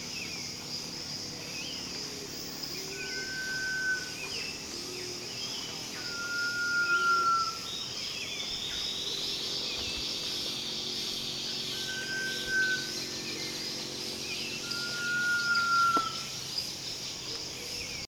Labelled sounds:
Sunbittern (Eurypyga helias)
- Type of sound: song